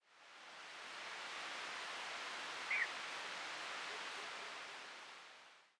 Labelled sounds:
Little Bittern (Ixobrychus minutus)
- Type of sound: flight call
- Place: Gmina Ustrzyki Dolne (near Brzegi Dolne), bieszczadzki, Województwo podkarpackie, Poland
- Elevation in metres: 440
- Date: 2019-08-01 02:46
- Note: Recorded at night in the small mountain village, ZOOM H1